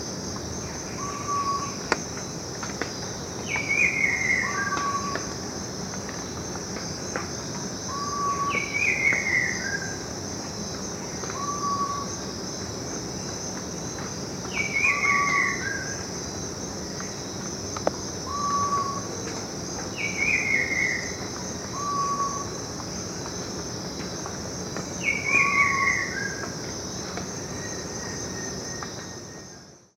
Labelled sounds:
Sapphire Quail-Dove (Geotrygon saphirina)
- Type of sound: song